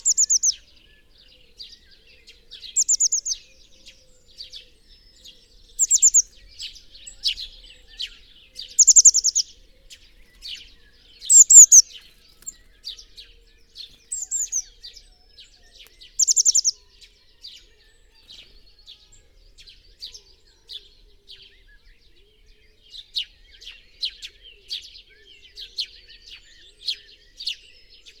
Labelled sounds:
Eurasian Blue Tit (Cyanistes caeruleus)
- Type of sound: call
- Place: Ryedale District (near Helperthorpe), North Yorkshire, England, United Kingdom
- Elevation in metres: 80
- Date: 2011-04-20 05:29
- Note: Blue tit calls ... not filtered ... parabolic